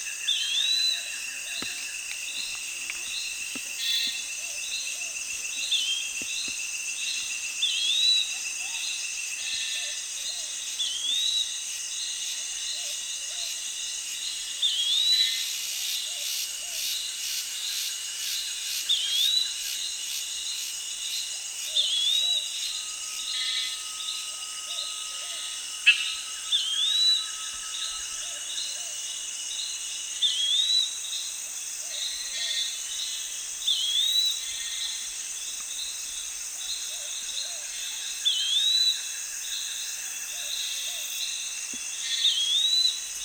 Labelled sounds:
Eastern Wood Pewee (Contopus virens)
- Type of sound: song